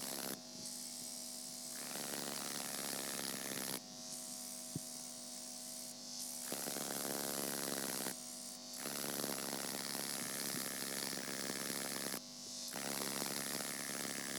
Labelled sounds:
Roesel’s Bush-cricket (Roeseliana roeselii)
- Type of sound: calling song